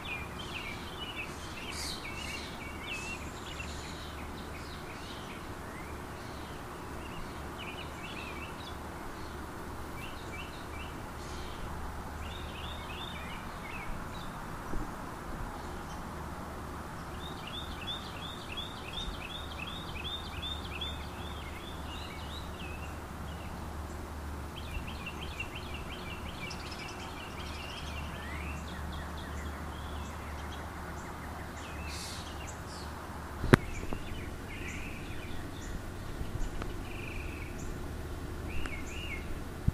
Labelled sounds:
Northern Mockingbird (Mimus polyglottos)
- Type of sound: song